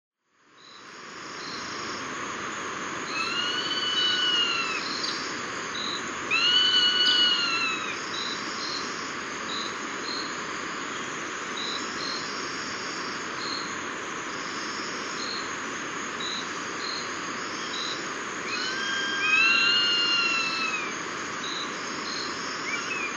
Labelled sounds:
Black Sparrowhawk (Accipiter melanoleucus)
- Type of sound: call
- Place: East Usambara lowland forest, Tanga, Tanzania
- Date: 2019-11-03 16:30